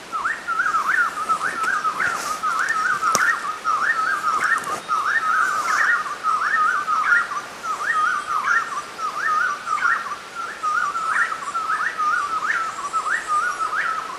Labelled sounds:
Spotted Wood Quail (Odontophorus guttatus)
- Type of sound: call
- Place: La Quebrada Trail, Savegre Mountain Lodge, Savegre Valley, San José, Costa Rica
- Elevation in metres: 2500
- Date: 2013-01-10 07:30